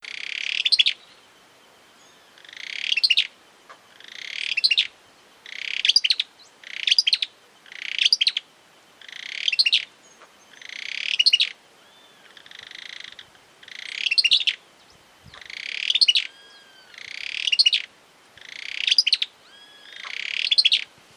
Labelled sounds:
Tawny-crowned Pygmy Tyrant (Euscarthmus meloryphus)
- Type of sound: song
- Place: Candiota, Rio Grande do Sul, Brazil
- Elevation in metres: 130
- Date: 2014-05-23 09:30